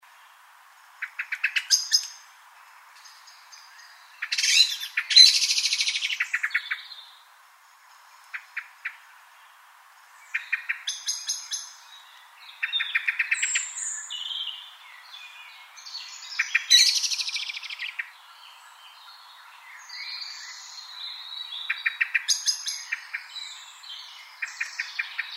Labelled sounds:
Common Blackbird (Turdus merula)
- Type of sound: call
- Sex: male
- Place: Clingendael Sterrebos e.o, Wassenaar, ZH, Netherlands
- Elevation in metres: 0
- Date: 2013-05-30 22:00
- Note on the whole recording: Territorial male making noise before going to roost. Various calls (duck, chink, chatter) [52.099, 4.334]